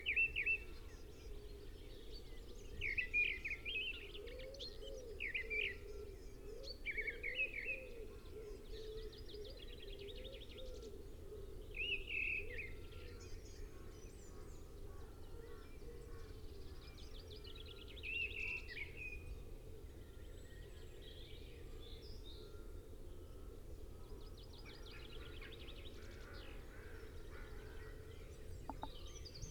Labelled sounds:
Mistle Thrush (Turdus viscivorus)
- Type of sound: song
- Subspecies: viscivorus
- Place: Ryedale District (near West Lutton), North Yorkshire, England, United Kingdom
- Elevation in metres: 100
- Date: 2018-03-25 06:58